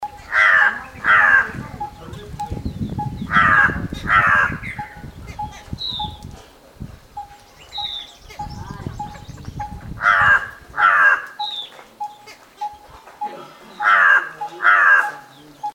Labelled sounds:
Indian Jungle Crow (Corvus culminatus)
- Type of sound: call
- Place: devaliya lion national park, India
- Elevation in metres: 12
- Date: 2012-04-01